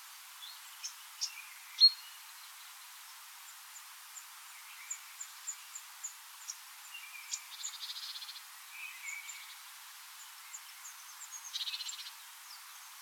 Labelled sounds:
Eurasian Blue Tit (Cyanistes caeruleus)